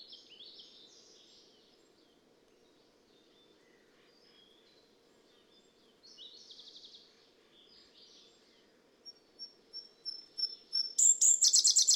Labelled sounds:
Indian Blue Robin (Larvivora brunnea)
- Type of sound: song